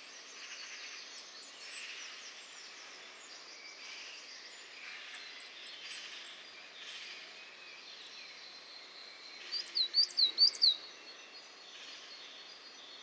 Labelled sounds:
Coal Tit (Periparus ater)